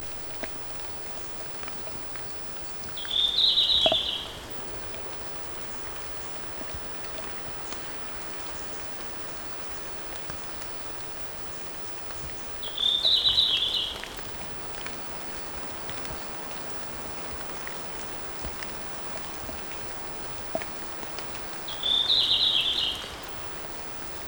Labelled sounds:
Red-flanked Bluetail (Tarsiger cyanurus)
- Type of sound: song
- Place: Forest west of Lake Onneto, near Nemuro, Hokkaido, Japan
- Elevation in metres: 40
- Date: 2012-05-24
- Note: Recorded in light rain. We identified the bird by voice but didn't see it. Same bluetail as in XC105154